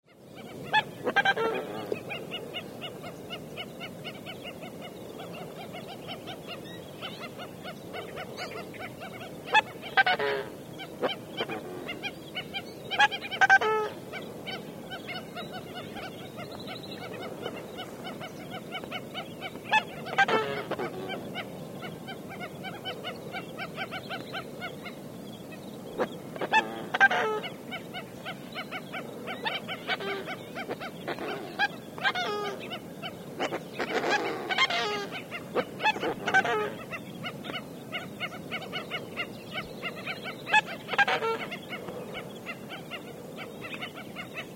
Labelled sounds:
Coscoroba Swan (Coscoroba coscoroba)
- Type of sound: song
- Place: Wetland El Yali, Las Salinas Quinta Region, Chile
- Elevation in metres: 30
- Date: 2007-12-09 10:00
- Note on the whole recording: About a dozen indiv. with 3-4 sounding